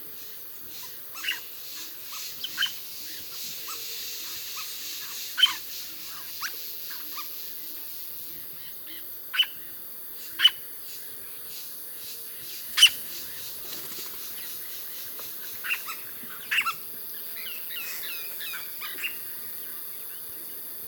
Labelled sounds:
White-fronted Woodpecker (Melanerpes cactorum)
- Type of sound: call